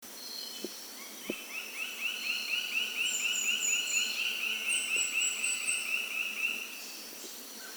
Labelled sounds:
Lineated Woodpecker (Dryocopus lineatus)
- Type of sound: song
- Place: Taquara - Belmonte, Bahia, Brazil
- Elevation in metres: 220
- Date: 2016-09-01 07:00
- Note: FCF01799 - Fonoteca Casa da Floresta